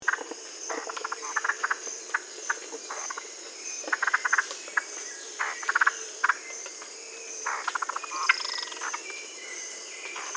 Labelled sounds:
Musician Wren (Cyphorhinus arada)
- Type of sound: call
- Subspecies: griseolateralis
- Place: Cristalino Jungle Lodge, MT, Brazil
- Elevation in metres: 250
- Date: 2009-10-07 07:00